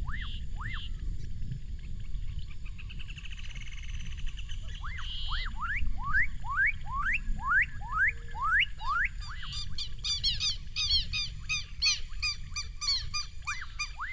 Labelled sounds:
Black-capped Donacobius (Donacobius atricapilla)